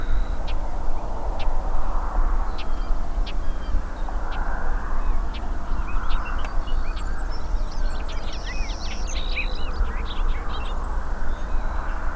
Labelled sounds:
Bobolink (Dolichonyx oryzivorus)
- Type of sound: call, song
- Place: Michigan, St. Clair County, United States
- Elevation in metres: 250
- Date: 2008-05-29
- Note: Male. Score for call